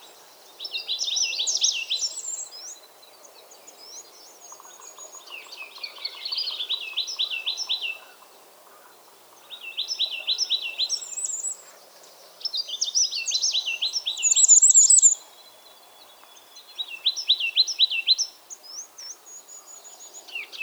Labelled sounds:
Ruby-crowned Kinglet (Corthylio calendula)